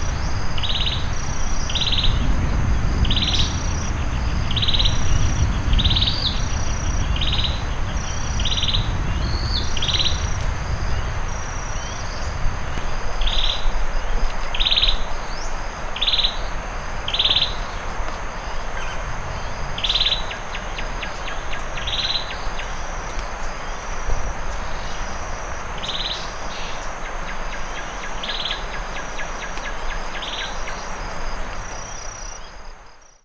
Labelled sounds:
Dark-necked Tailorbird (Orthotomus atrogularis)
- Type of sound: song